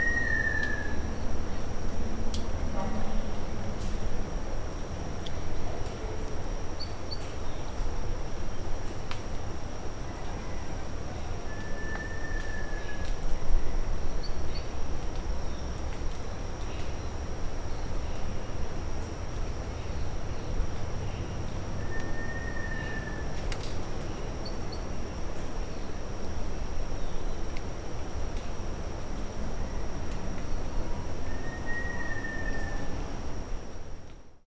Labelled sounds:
Little Tinamou (Crypturellus soui)
- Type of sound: song